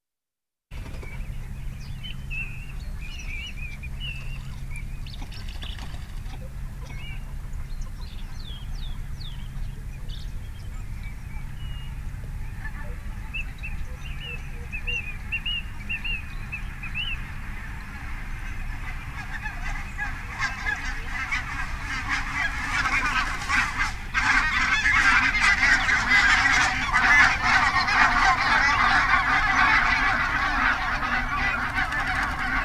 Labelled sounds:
Barnacle Goose (Branta leucopsis)
- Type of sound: call, flight call
- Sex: female, male
- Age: adult
- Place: Caerlaverock WWT, Dumfriesshire, Scotland, United Kingdom
- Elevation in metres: 10
- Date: 2022-02-04 08:35
- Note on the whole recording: Barnacle geese call ... dpa 4060s clipped to bag to Zoom F6 ... extended unattended time edited recording ... Folly Pond